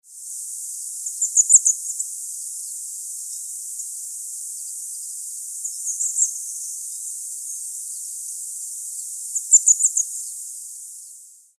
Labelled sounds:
Cinereous Conebill (Conirostrum cinereum)
- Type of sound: song
- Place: Putre, XV Region, Chile
- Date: 1999-11-03